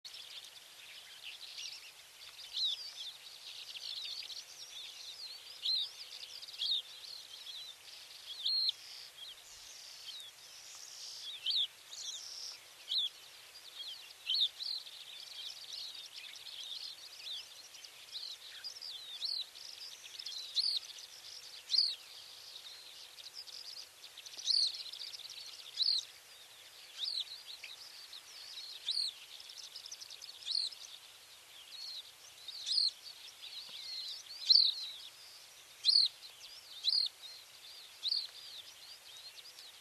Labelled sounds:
Mediterranean Short-toed Lark (Alaudala rufescens)
- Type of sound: call
- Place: el planerón, belchite, zaragoza, aragón, Spain
- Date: 2017-04-25